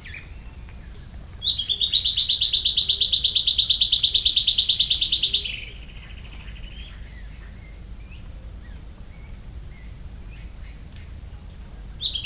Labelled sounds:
Silvered Antbird (Sclateria naevia)
- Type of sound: song